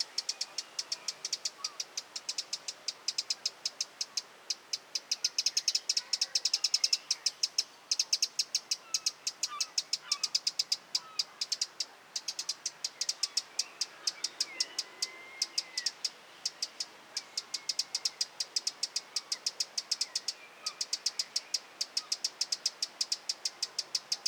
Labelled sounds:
Eurasian Wren (Troglodytes troglodytes)
- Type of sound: call